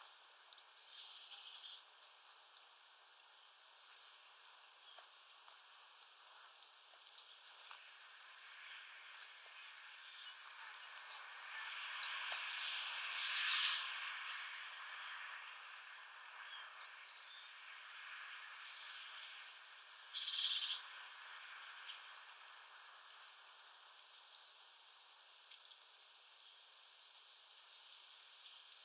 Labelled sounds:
Yellow-browed Warbler (Phylloscopus inornatus)
- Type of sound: call